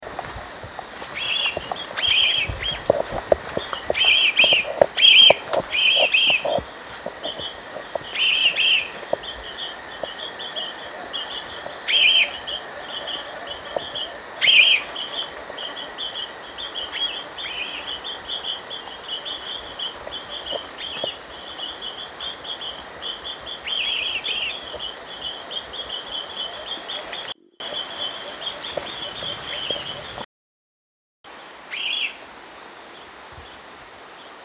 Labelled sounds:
Bar-bellied Cuckooshrike (Coracina striata)
- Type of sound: call
- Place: Tablas Island, Romblon Province, Philippines
- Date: 2001-01-08
- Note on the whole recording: flock of birds calling